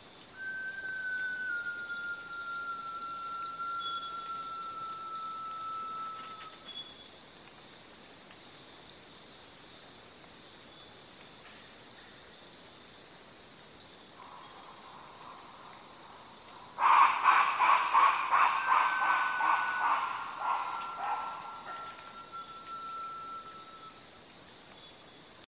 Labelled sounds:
White-winged Potoo (Nyctibius leucopterus)
- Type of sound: song